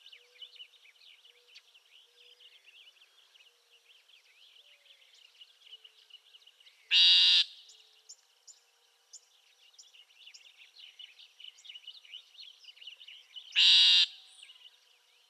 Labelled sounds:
Loggerhead Shrike (Lanius ludovicianus)
- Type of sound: dawn calling